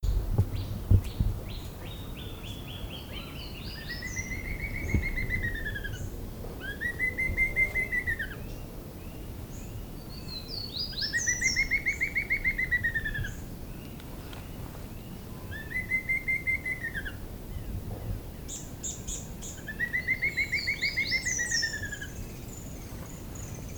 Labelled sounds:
Spot-breasted Antvireo (Dysithamnus stictothorax)
- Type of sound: song
- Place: Reserva Biológica Municipal Poço D'Anta, Juiz de Fora, MG., Brazil
- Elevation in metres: 850
- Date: 2021-09-23 08:50